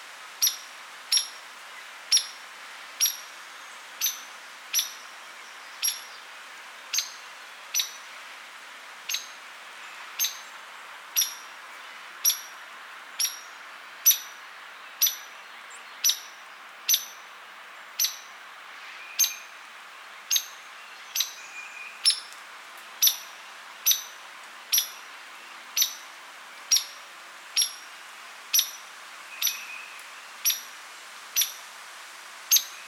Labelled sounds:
Hairy Woodpecker (Leuconotopicus villosus)
- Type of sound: call